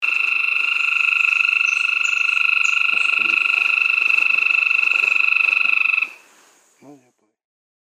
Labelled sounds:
Spillmann's Tapaculo (Scytalopus spillmanni)
- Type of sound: song
- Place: El Palmar - arriba del Silencio, Corregimiento de Juntas, Ibagué, Tolima, Colombia
- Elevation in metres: 2600
- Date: 2017-10-19 10:14